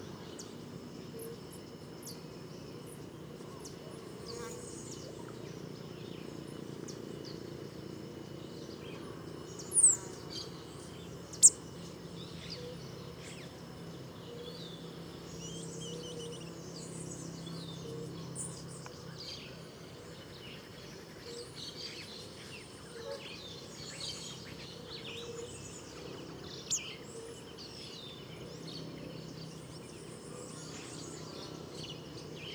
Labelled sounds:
Purple Honeycreeper (Cyanerpes caeruleus)
- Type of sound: call